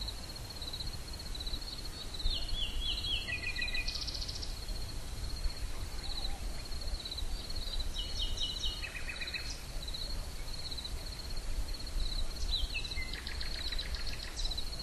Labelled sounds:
Common Nightingale (Luscinia megarhynchos)
- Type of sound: song